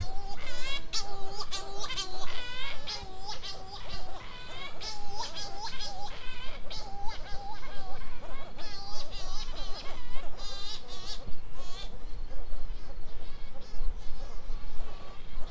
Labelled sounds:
Cory's Shearwater (Calonectris borealis)
- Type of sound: nocturnal flight call, song
- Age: adult
- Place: Fajã da Serreta, Angra do Heroísmo, Azores, Portugal
- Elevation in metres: 50
- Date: 2022-04-30 20:55